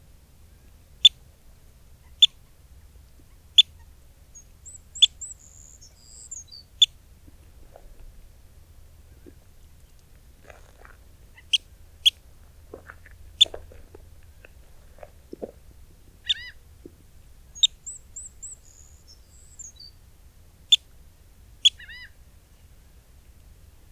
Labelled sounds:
Wilson's Plover (Charadrius wilsonia)
- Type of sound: call
- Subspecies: beldingi
- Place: Paredones, Ahome, Sinaloa, Mexico
- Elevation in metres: 0
- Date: 2020-04-18 09:00